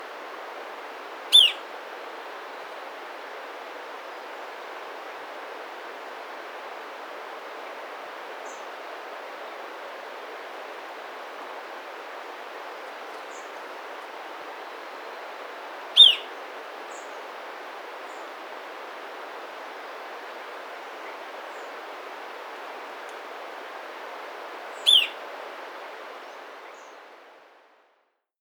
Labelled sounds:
Pale-edged Flycatcher (Myiarchus cephalotes)
- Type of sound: call
- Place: Ibagué, Tolima, Colombia
- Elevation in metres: 2100
- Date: 2020-07-21 10:00